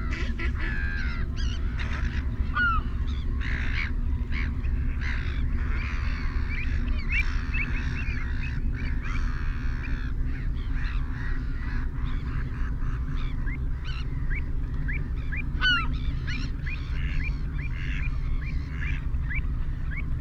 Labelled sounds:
Black-headed Gull (Chroicocephalus ridibundus)